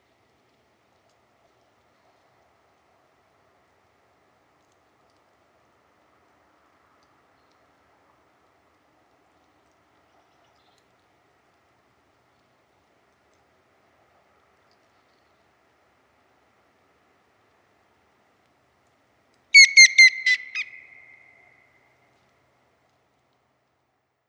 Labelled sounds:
Grey-headed Woodpecker (Picus canus)
- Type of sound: song